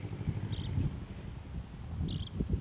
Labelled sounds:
Curlew Sandpiper (Calidris ferruginea)
- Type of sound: flight call
- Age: adult
- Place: Gmina Krzywiń (near Jerka), Kościan County, Greater Poland Voivodeship, Poland
- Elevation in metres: 70
- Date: 2021-08-11 18:03
- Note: Flooded meadows in small river valley. Recorder Zoom H5+Sennheiser MKE600. No edit. The same bird as on XC672723